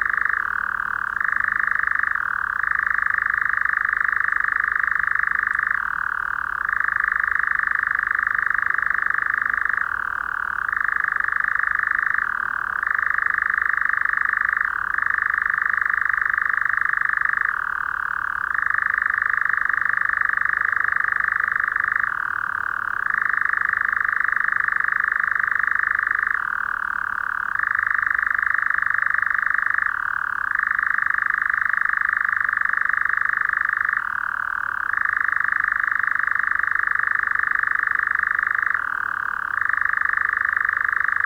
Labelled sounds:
European Nightjar (Caprimulgus europaeus)